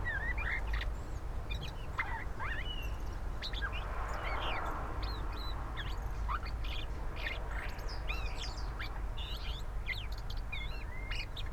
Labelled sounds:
Common Blackbird (Turdus merula)
- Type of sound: subsong